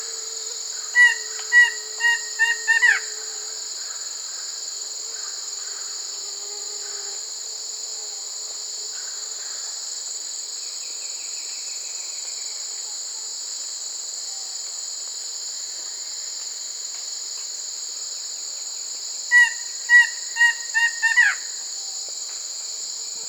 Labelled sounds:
Mouse-colored Antshrike (Thamnophilus murinus)
- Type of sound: song
- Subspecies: canipennis
- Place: Reserva Natural Palmarí, Rio Javarí, AM, Brazil
- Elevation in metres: 80
- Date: 2019-01-13 08:00